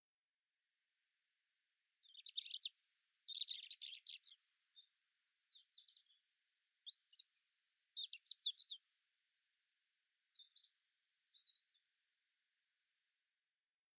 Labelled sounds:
European Robin (Erithacus rubecula)
- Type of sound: song
- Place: Aalter, Oost-Vlaanderen, Vlaanderen, Belgium
- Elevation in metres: 10
- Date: 2017-10-15 09:30